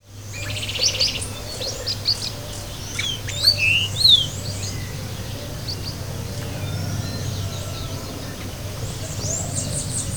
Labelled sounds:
Variable Oriole (Icterus pyrrhopterus)
- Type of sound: call, song
- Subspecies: valenciobuenoi
- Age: adult
- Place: Rio Claro, Rio Claro, São Paulo, Brazil
- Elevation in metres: 600
- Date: 2019-09-29 09:30